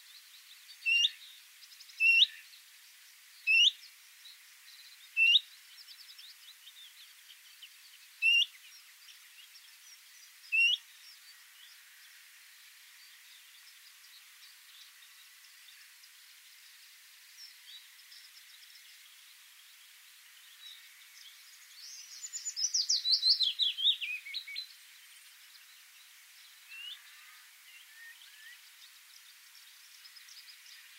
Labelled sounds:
Willow Warbler (Phylloscopus trochilus)